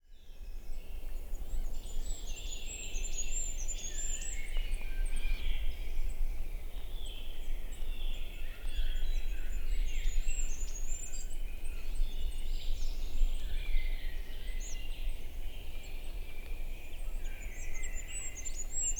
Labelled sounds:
Goldcrest (Regulus regulus)
- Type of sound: song
- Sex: male
- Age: adult
- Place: Knyszyn Forest (near Jurowce), Podlaskie Voivodeship, Poland
- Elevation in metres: 130
- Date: 2024-03-24 07:00
- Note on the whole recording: habitat: temperate coniferous forest behaviour: single bird singing from a spruce tree, Eurasian red squirrel (Sciurus vulgaris) calls heard from 1:20